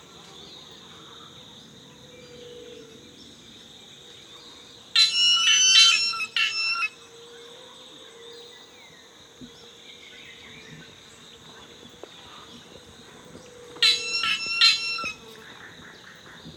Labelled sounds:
Inca Jay (Cyanocorax yncas)